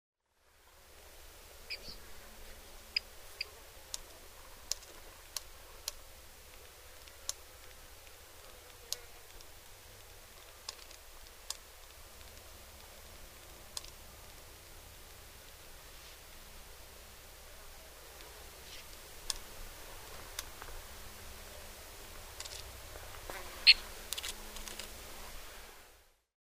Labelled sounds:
Arabian Green Bee-eater (Merops cyanophrys)
- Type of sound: call
- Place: Thumrait, Dhofar Governorate, Oman
- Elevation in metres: 440
- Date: 2023-01-24 16:00